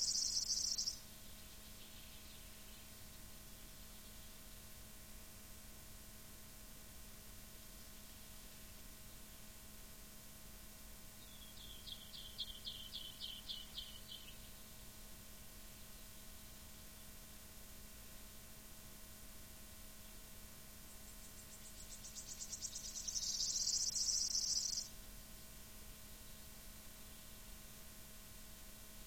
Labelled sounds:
Wood Warbler (Phylloscopus sibilatrix)
- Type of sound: song